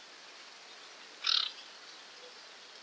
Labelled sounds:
Baillon's Crake (Zapornia pusilla)
- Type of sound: nocturnal flight call
- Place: Arrondissement de Chinon (near Savigné-sur-Lathan), Indre-et-Loire, Centre-Val de Loire, France
- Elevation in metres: 90
- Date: 2022-05-15 02:30